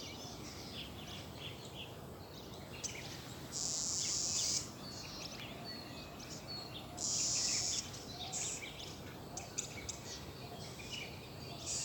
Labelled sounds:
Golden-headed Cisticola (Cisticola exilis)
- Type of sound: song